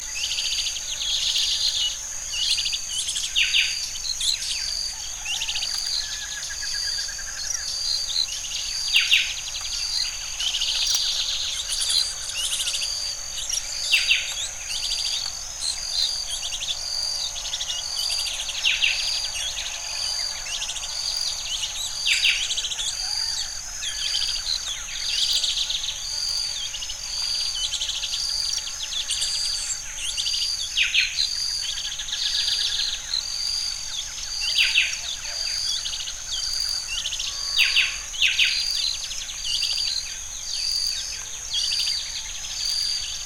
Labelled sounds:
Bran-colored Flycatcher (Myiophobus fasciatus)
- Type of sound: song
- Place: Canoabo area, Carabobo, Venezuela
- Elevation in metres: 200
- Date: 2002-08-10 08:00
- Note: ID certainty 100%. (Archiv. tape 160 side A track 35 seq. A)